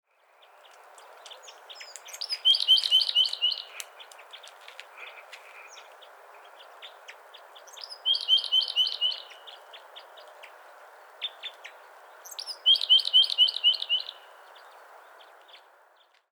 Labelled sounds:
Red Crossbill (Loxia curvirostra)
- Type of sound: song
- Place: Gmina Wieczfnia Kościelna (near Cegielnia Lewicka), mławski, mazowieckie, Poland
- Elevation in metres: 160
- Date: 2014-02-21 09:00